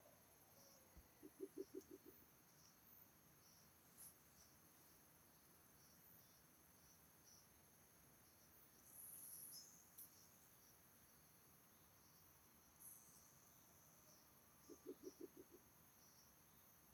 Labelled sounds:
Spectacled Owl (Pulsatrix perspicillata)
- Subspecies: chapmani
- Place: El Campamento Mashpi, Pichincha, Ecuador
- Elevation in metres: 500
- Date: 2019-06-29 04:55